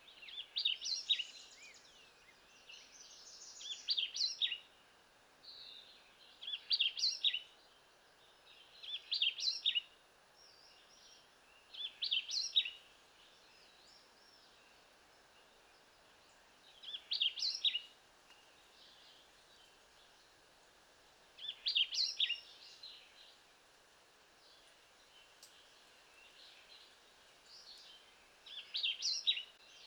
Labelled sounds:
Slaty Vireo (Vireo brevipennis)
- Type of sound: song